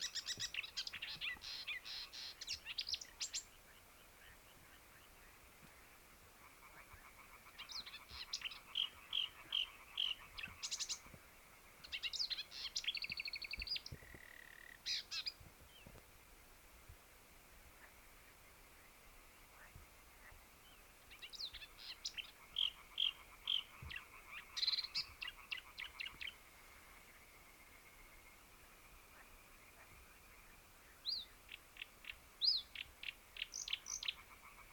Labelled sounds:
Marsh Warbler (Acrocephalus palustris)
- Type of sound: song